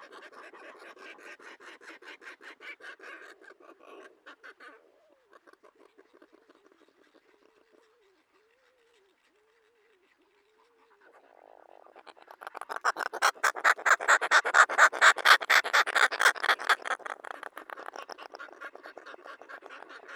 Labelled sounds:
Antarctic Petrel (Thalassoica antarctica)